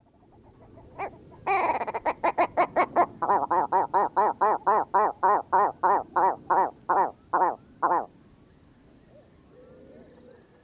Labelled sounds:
Willow Ptarmigan (Lagopus lagopus)
- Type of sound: flight call
- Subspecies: scotica
- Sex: male
- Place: Northumberland, United Kingdom
- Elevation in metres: 340
- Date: 2016-03-14 07:30
- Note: flight song and alighting near microphone